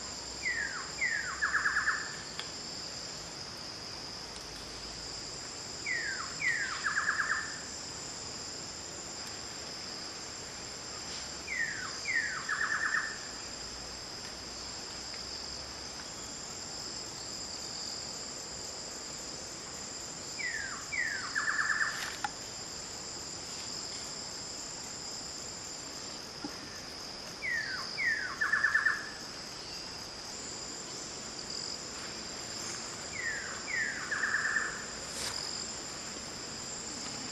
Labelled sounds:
Coraya Wren (Pheugopedius coraya)
- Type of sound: song
- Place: Trilha do rio - Flona de Carajás - Parauapebas, Pará, Brazil
- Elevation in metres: 150
- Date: 2023-09-07 9:07